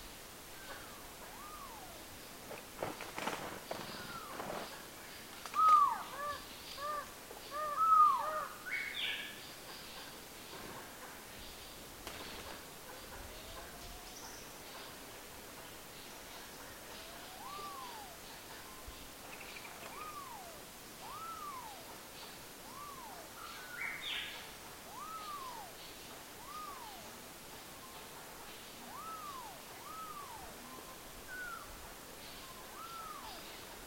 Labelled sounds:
Bar-tailed Trogon (Apaloderma vittatum)
- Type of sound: call